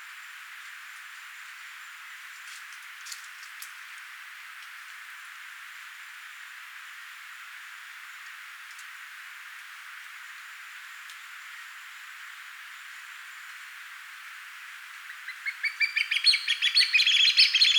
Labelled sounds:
Crowned Hornbill (Lophoceros alboterminatus)
- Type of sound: song